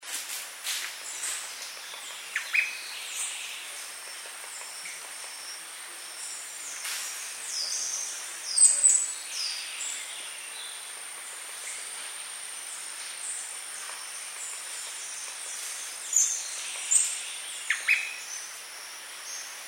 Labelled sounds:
Brownish Elaenia (Elaenia pelzelni)
- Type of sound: call
- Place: Careiro, Amazonas, Brazil
- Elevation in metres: 10
- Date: 2015-09-16 12:00
- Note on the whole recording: Natural vocalizations from an unseen (at time of recording) bird that was 10-12m up in canopy of Cecropia on river island where ground was recently exposed